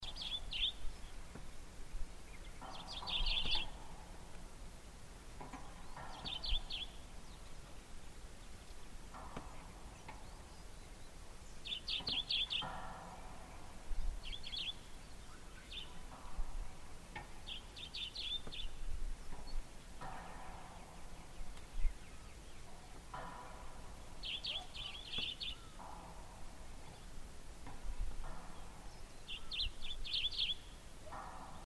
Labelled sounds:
Yellow-throated Bush Sparrow (Gymnoris superciliaris)
- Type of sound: call
- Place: Molteno, Stormberg District, Eastern Cape, South Africa
- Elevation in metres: 1200
- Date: 2017-04-29 11:30